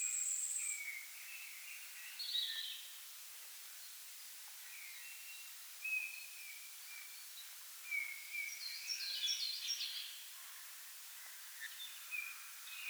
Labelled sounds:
Eurasian Bullfinch (Pyrrhula pyrrhula)